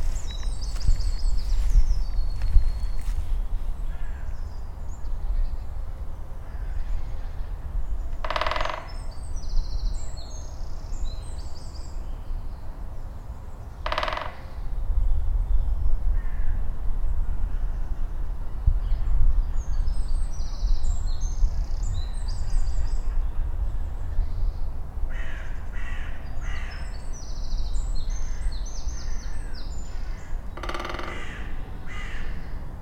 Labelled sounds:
Great Spotted Woodpecker (Dendrocopos major)
- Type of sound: drumming